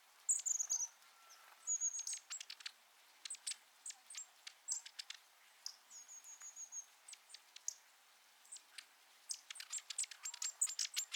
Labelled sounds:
Long-tailed Tit (Aegithalos caudatus)